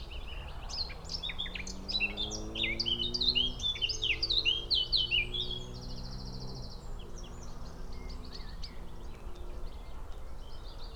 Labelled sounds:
Eurasian Blackcap (Sylvia atricapilla)
- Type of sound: song